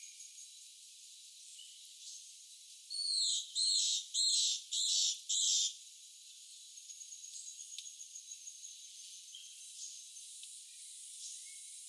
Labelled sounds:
Scaled Antbird (Drymophila squamata)
- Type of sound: song
- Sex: female
- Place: 4x4 Trail, Reserva Ecológica de Guapiaçu, RJ, Brazil
- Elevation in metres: 190
- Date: 2015-09-18 08:00